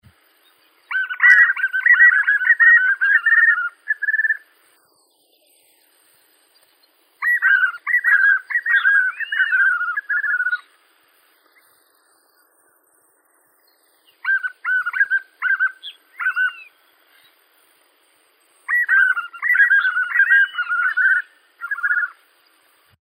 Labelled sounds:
White-eared Puffbird (Nystalus chacuru)
- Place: Patrocínio, Minas Gerais State, Brazil
- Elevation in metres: 950
- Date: 2011-03-08 09:00